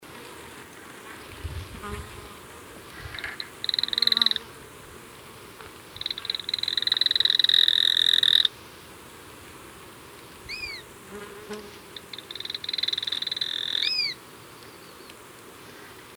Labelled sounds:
Loja Tapaculo (Scytalopus androstictus)
- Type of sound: song
- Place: Zamora-Chinchipe: Quebrada Calderón, upper Río Isimanchi, Cordillera Las Lagunillas, Ecuador
- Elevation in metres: 3000
- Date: 1992-11-08 7:00
- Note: Tape ref. LXIA 4-13